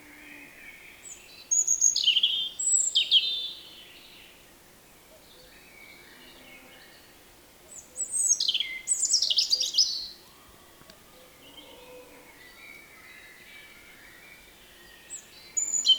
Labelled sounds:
European Robin (Erithacus rubecula)
- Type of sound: song